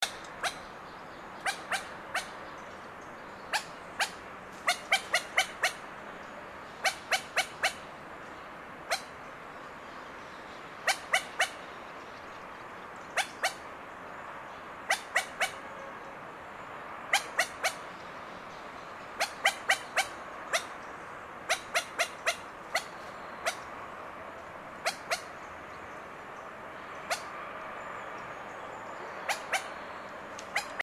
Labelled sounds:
Black-throated Huet-huet (Pteroptochos tarnii)
- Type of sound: alarm call
- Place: Cerro Nielol, Temuco, IX Region, Chile
- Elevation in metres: 117
- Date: 2012-06-30 10:40